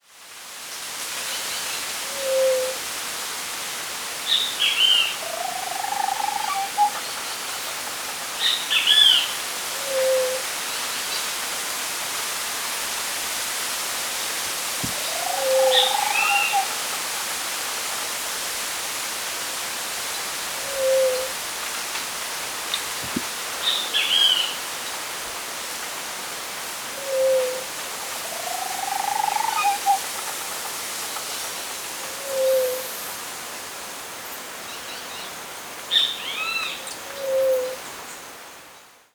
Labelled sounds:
White-tipped Dove (Leptotila verreauxi)
- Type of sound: call, song
- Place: Route de Guatemala (Kourou), French Guiana
- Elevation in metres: 10
- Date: 2020-01-22 13:00